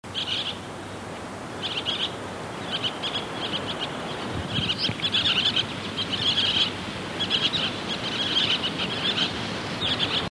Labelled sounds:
Andean Parakeet (Bolborhynchus orbygnesius)
- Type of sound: flight call
- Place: Cochabamba: Mizque, Bolivia
- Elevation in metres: 2950
- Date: 1987-04-18
- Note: At 25 km nnw. of town